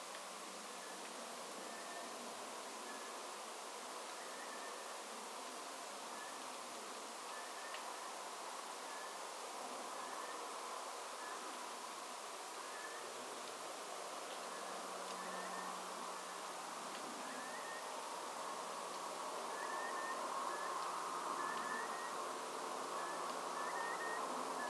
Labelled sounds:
Eurasian Curlew (Numenius arquata)
- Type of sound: nocturnal flight call
- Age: adult
- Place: Ireland (near Upper Rathduff), Cork, County Cork, Ireland
- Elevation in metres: 160
- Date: 2021-03-08 06:00